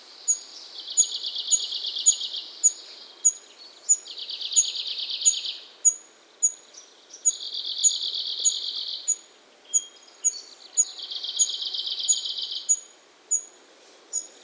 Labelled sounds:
Olive-backed Pipit (Anthus hodgsoni)
- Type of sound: alarm call
- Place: Kabansk, Kabansky District, Buryatiya Republits, Russian Federation
- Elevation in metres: 460
- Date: 2019-06-21 05:00